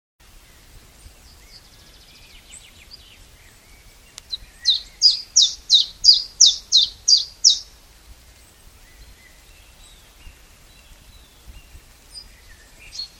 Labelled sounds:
Common Chiffchaff (Phylloscopus collybita)
- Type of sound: song
- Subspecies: collybita
- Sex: male
- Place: Borovata gora, Strelcha, Pazardzhik Province, Bulgaria
- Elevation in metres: 480
- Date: 2015-03-27 15:38